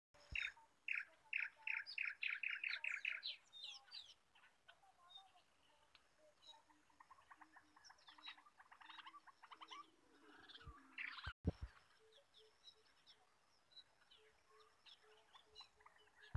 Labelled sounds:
Little Rush Warbler (Bradypterus baboecala)
- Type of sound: call, song
- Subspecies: tongensis
- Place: kwakilusu, oloitoktok, Kenya
- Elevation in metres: 1400
- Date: 2017-11-21 17:28
- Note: presumed to be race tongensis according to clement checklist